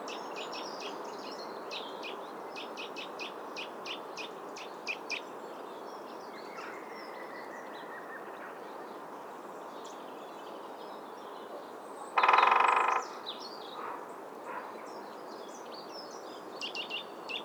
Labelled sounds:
Great Spotted Woodpecker (Dendrocopos major)
- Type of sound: drumming